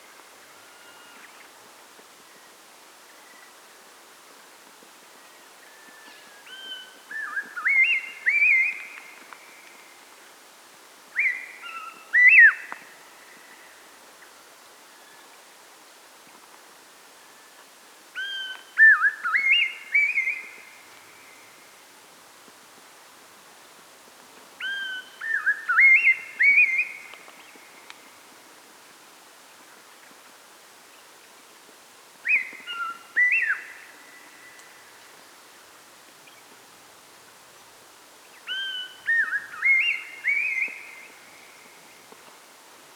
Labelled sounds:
Spotted Laughingthrush (Ianthocincla ocellata)
- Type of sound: song